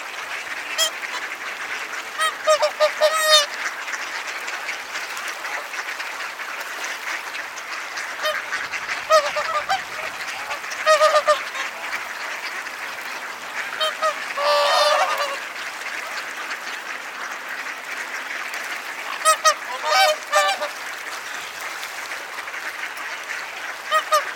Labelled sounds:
Whooper Swan (Cygnus cygnus)
- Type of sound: call